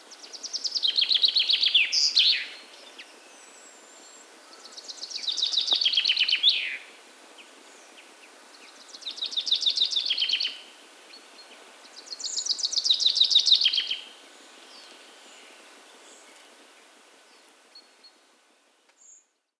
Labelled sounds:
Common Chaffinch (Fringilla coelebs)